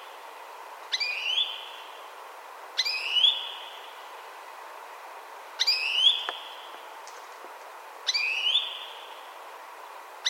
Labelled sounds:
European Greenfinch (Chloris chloris)
- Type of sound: call